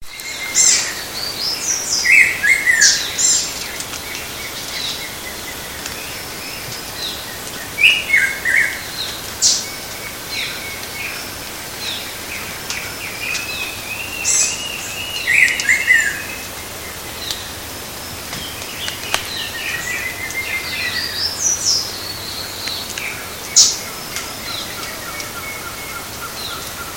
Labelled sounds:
Black-throated Grosbeak (Saltator fuliginosus)
- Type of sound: call, song
- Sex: male
- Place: Hotel Donati, Itatiaia NP, Rio de Janeiro state, Brazil
- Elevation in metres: 950
- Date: 2014-01-11 07:00
- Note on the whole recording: Two birds of this species : one call and the other singing. Background several voices of some species. Recorded in the trail in the forest. (birding with Bruno Lima)